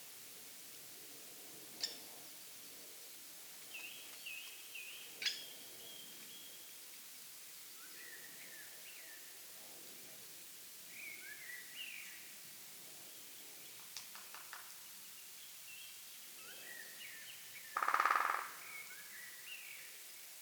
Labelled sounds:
Great Spotted Woodpecker (Dendrocopos major)
- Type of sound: alarm call, call
- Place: Bellefontaine, Jura, Bourgogne-Franche-Comté, France
- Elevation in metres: 1300
- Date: 2021-04-19 06:30